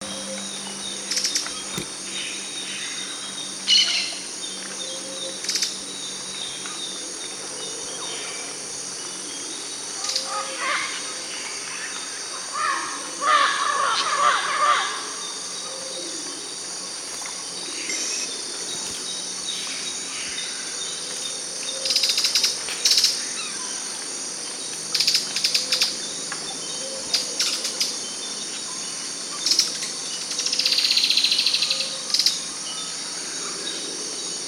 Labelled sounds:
Striped Woodcreeper (Xiphorhynchus obsoletus)
- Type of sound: call
- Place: Uarini, State of Amazonas, Brazil
- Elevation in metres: 40
- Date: 2018-04-04 07:30